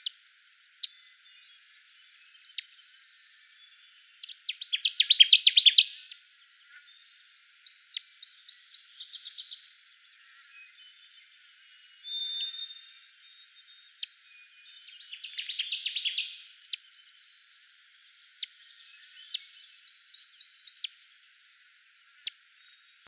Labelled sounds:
Palm Warbler (Setophaga palmarum)
- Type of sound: call